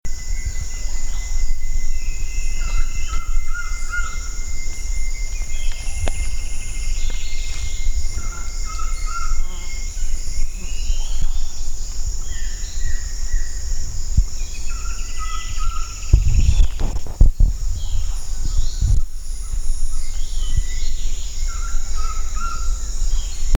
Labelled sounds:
Collared Trogon (Trogon collaris)
- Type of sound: song
- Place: Pantiacolla Lodge, Manu, Madre de Dios, Peru
- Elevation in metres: 400
- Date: 2003-09-07 8:00